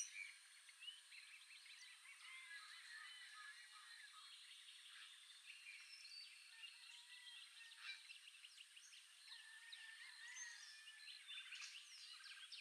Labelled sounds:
Violet-crowned Hummingbird (Leucolia violiceps)
- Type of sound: song